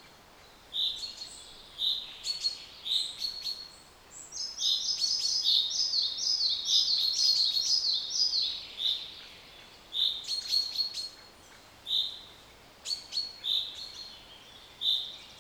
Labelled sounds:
Red-breasted Flycatcher (Ficedula parva)
- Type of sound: song